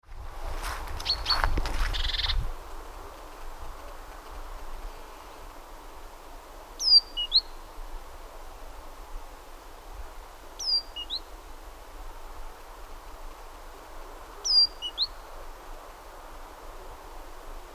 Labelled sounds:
Great Tit (Parus major)
- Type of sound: call
- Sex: male
- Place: Gmina Iłowo-Osada (near Iłowo-Osada), działdowski, warmińsko-mazurskie, Poland
- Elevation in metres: 170
- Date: 2017-12-26 10:00
- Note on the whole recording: In old mixed forest